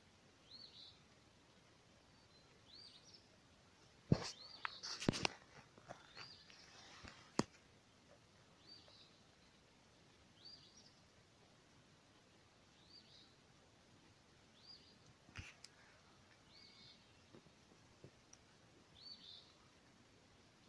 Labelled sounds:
Eastern Phoebe (Sayornis phoebe)
- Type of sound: call, song
- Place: Grandes-Piles, Mékinac Regional County Municipality, Quebec, Canada
- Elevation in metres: 130
- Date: 2019-07-21 07:20